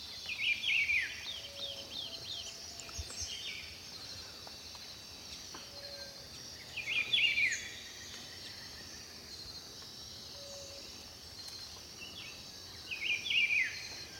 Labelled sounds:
Rufous-browed Peppershrike (Cyclarhis gujanensis)
- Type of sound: song
- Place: Saül, Arrondissement de St.-Laurent-du-Maroni, French Guiana
- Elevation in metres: 220
- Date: 2022-11-19 08:00